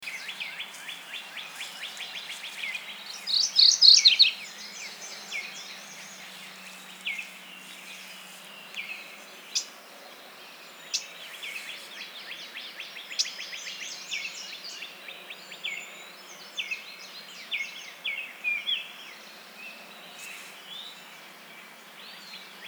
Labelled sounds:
Mourning Warbler (Geothlypis philadelphia)
- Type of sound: call, song
- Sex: male
- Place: Elsen's Hill, DuPage County, Illinois, United States
- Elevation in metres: 240
- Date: 2017-05-23 06:38
- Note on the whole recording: Approximately 1.5 minutes of silence removed between 0:42 and 0:50